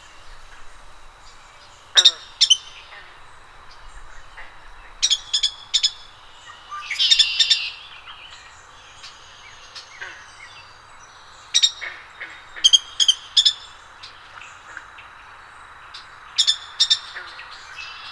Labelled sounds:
Virginia Rail (Rallus limicola)
- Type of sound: call